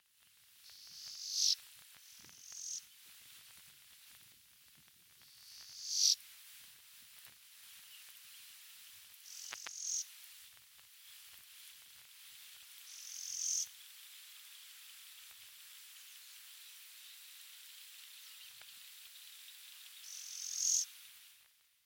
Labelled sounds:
Winding Cisticola (Cisticola marginatus)
- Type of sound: song
- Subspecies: amphilectus
- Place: Plaine du Sô, Abomey-Calavi, Benin
- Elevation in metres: 0
- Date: 2014-11-30 10:00
- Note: 2 birds singing; very common species in this area